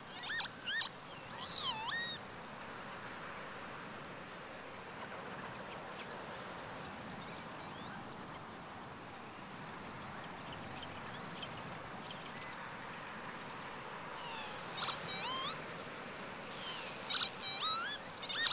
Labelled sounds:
Northern Lapwing (Vanellus vanellus)
- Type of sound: nocturnal flight call